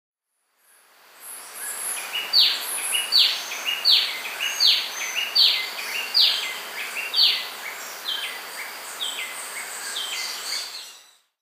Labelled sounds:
Long-billed Wren (Cantorchilus longirostris)
- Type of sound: song
- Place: Guarau, Peruibe, Sao Paulo, Brazil
- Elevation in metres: 30
- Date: 2021-06-03 06:52